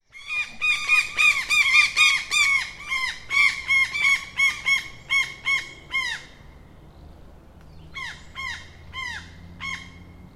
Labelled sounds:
Brown Jay (Psilorhinus morio)
- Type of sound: call
- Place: Santuario Bosque de Niebla, Mexico
- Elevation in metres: 1400
- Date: 2017-03-21 10:00